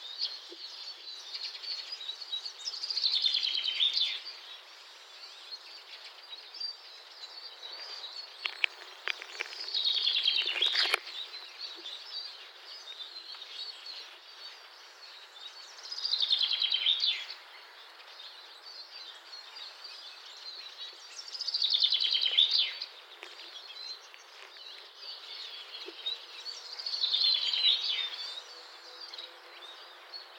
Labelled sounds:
Eurasian Siskin (Spinus spinus)